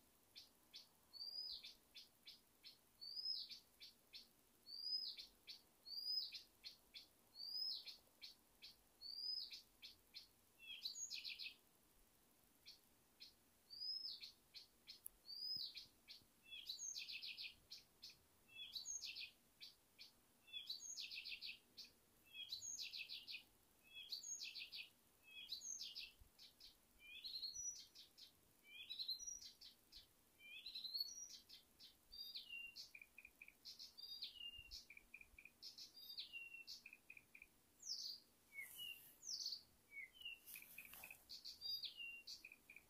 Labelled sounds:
Blyth's Reed Warbler (Acrocephalus dumetorum)
- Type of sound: song